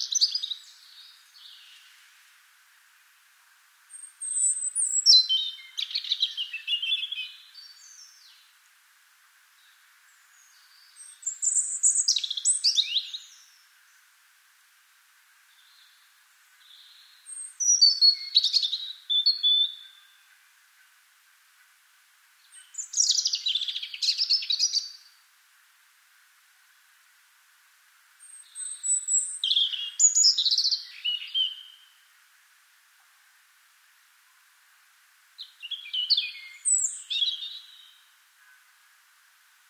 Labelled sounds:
European Robin (Erithacus rubecula)
- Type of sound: song